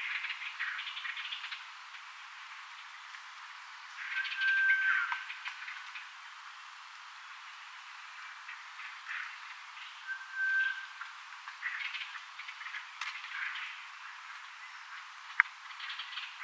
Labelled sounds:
Brown Illadopsis (Illadopsis fulvescens)
- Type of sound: song